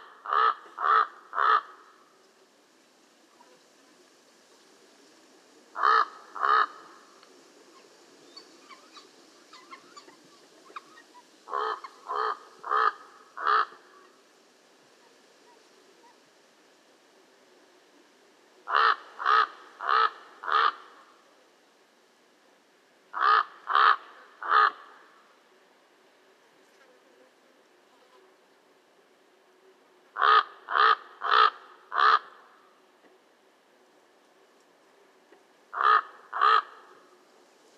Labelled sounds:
Northern Raven (Corvus corax)
- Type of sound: call